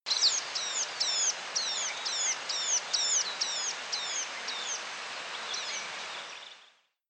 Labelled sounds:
Red-faced Cisticola (Cisticola erythrops)
- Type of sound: begging call, call
- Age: juvenile
- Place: Cultivated lands at edge of Rusitu Forest, adjacent to Rusitu River, nr Chipinge, Manica Province, Zimbabwe
- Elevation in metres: 380
- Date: 1993-01-12 10:05
- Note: Juvenile bird calling (possibly soliciting food from adults) in secondary vegetation growing amidst subsistence cultivation, near strong-flowing river. Original analogue recording converted to digital. Recording modified slightly, using high pass and low pass filtering, as well as slight amplification